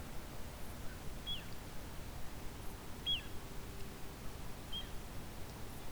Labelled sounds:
Little Ringed Plover (Charadrius dubius)
- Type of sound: nocturnal flight call
- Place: Gmina Pilzno (near Dobrków), Dębica County, Podkarpackie Voivodeship, Poland
- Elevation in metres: 200
- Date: 2022-08-06 01:00